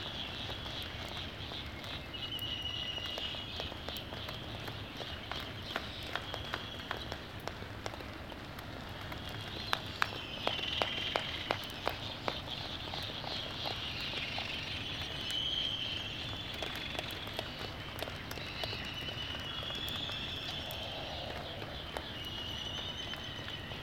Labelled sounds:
Laysan Albatross (Phoebastria immutabilis)
- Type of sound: bill clappering